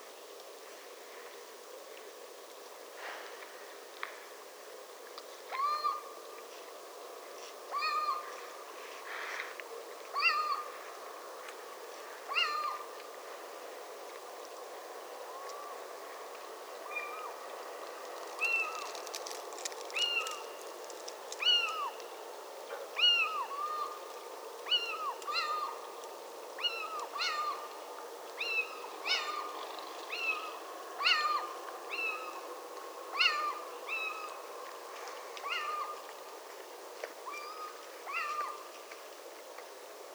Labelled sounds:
Little Owl (Athene noctua)
- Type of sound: song